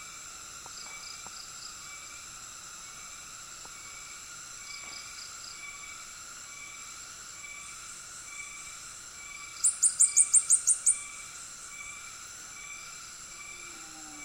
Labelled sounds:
Orange-bellied Flowerpecker (Dicaeum trigonostigma)
- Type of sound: song